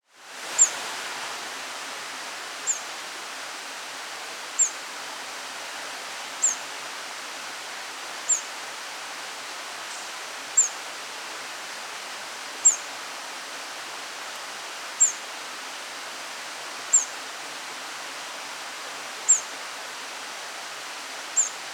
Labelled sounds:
Eurasian Wren (Troglodytes troglodytes)
- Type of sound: begging call
- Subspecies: hyrcanus
- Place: Darkesh, Maneh Va Samalqan, North Khorasan Province, Iran
- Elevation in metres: 1100
- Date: 2022-04-28 17:30